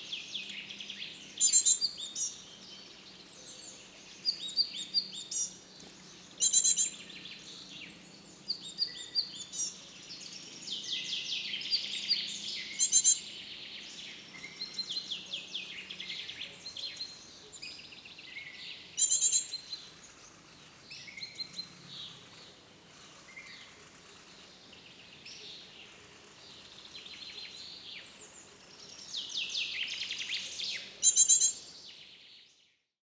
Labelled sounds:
Great Tit (Parus major)
- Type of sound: call